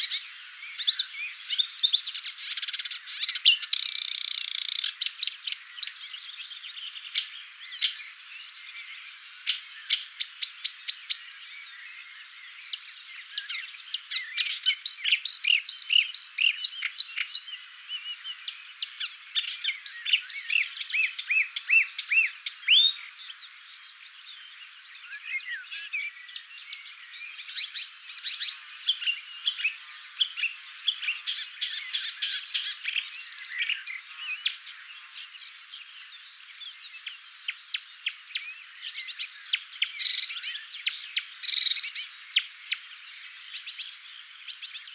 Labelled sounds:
Marsh Warbler (Acrocephalus palustris)
- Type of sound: song